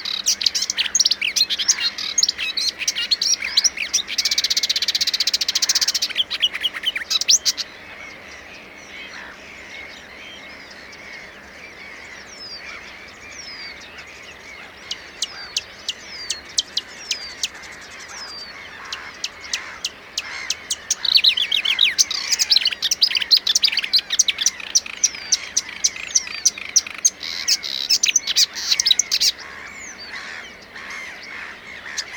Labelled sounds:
Marsh Warbler (Acrocephalus palustris)
- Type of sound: song